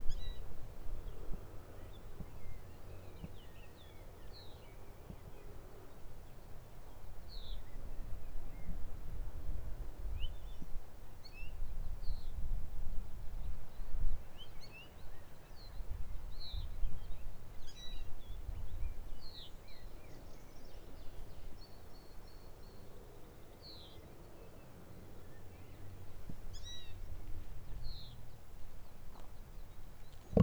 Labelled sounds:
Atlantic Canary (Serinus canaria)
- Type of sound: song
- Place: Pedro Miguel, Horta, Azores, Portugal
- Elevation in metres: 400
- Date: 2023-04-16 20:22